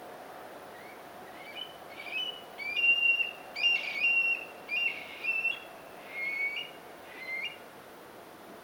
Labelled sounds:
Eurasian Stone-curlew (Burhinus oedicnemus)
- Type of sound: song
- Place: Saint-Rambert-d'Albon, Drôme, Auvergne-Rhône-Alpes, France
- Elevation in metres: 160
- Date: 2020-04-14 05:30